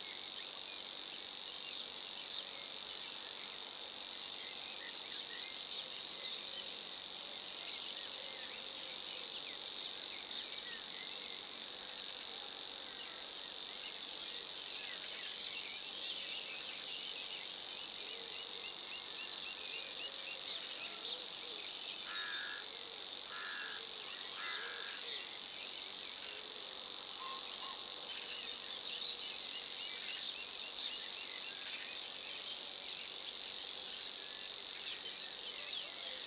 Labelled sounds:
Savi's Warbler (Locustella luscinioides)